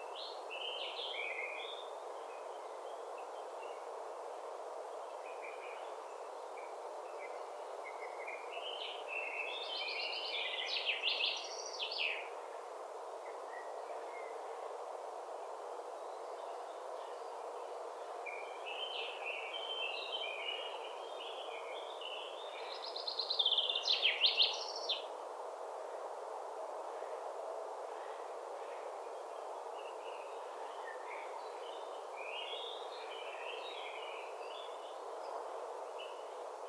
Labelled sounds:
Common Chaffinch (Fringilla coelebs)
- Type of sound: song